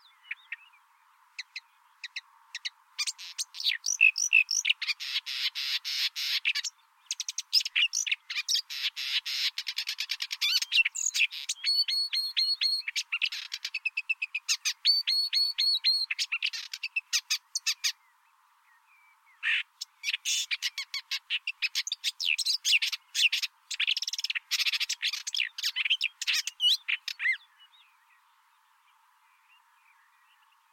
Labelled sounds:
Marsh Warbler (Acrocephalus palustris)
- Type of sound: song